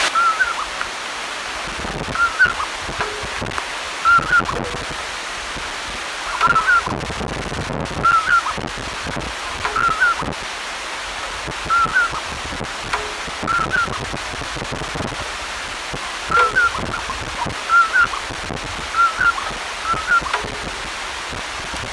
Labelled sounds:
Common Poorwill (Phalaenoptilus nuttallii)
- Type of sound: song
- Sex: male
- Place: County Rd. 15/Hester Rd. at Kansas border, Dundy County, Nebraska, United States
- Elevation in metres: 1000
- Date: 2017-04-08 21:00
- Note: Amplification and high pass filter used in Audacity. Early arrival date for this species in Nebraska. At least two birds heard on either side of state line (mostly singing from Nebraska side though). Same bird as XC383469